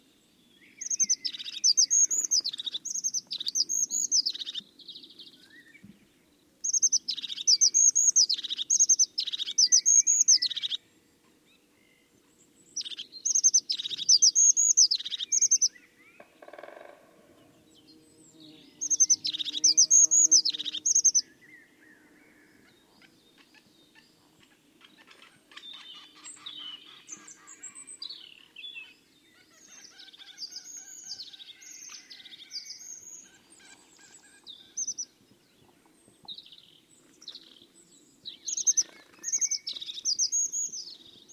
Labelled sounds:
European Crested Tit (Lophophanes cristatus)
- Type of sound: song
- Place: Parco Naturale Regionale della Lessinia, Verona, Veneto, Italy
- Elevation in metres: 1400
- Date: 2014-04-12 10:00